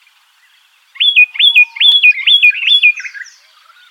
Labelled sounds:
Ashy Tit (Melaniparus cinerascens)
- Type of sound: call
- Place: City of Matlosana, Southern DC, North West, South Africa
- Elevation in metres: 1500
- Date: 2020-01-16 06:00
- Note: Strident call of Ashy Tit